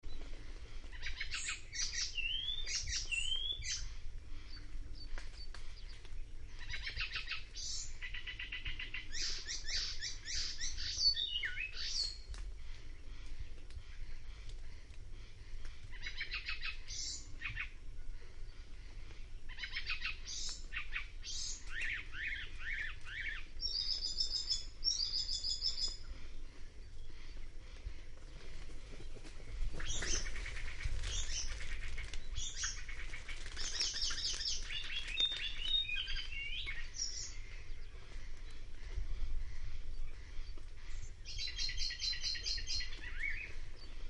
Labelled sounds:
Icterine Warbler (Hippolais icterina)
- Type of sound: song
- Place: Uppsala, Uppsala län, Sweden
- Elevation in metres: 30
- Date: 2015-07-01 03:35